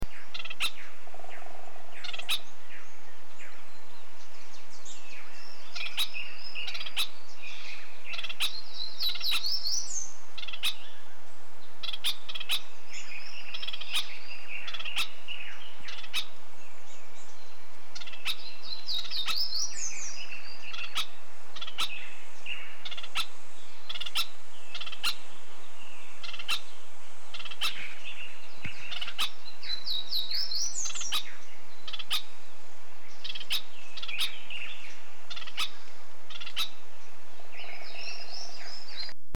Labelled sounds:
Rufous-capped Spinetail (Synallaxis ruficapilla)
- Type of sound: song
- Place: Reserva Ecológica de Guapiaçu, RJ, Brazil
- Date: 2006-10-16 13:05